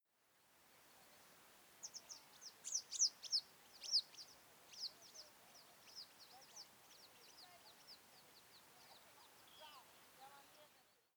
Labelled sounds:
Western Yellow Wagtail (Motacilla flava)
- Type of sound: flight call
- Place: Gmina Rydzyna (near Dąbcze), leszczyński, Wielkopolskie, Poland
- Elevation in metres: 90
- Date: 2020-08-23 19:33